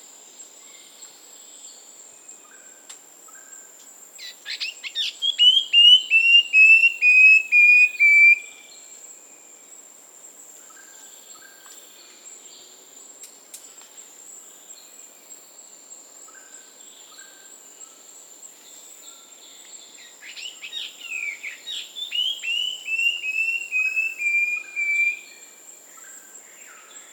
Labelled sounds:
Short-tailed Babbler (Pellorneum malaccense)
- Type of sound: song